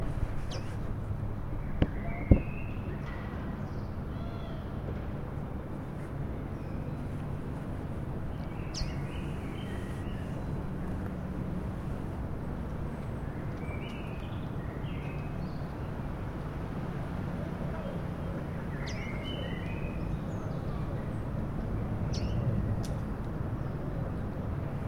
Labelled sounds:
Pallas's Leaf Warbler (Phylloscopus proregulus)
- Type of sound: call
- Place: Haarlem, Haarlem, Noord-Holland, Netherlands
- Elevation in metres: 10
- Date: 2019-04-09 08:31